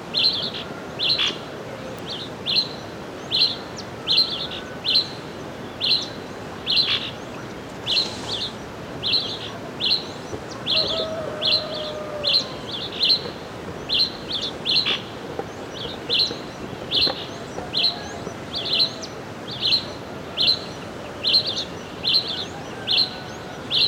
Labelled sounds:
Sierran Elaenia (Elaenia pallatangae)
- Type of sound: dawn song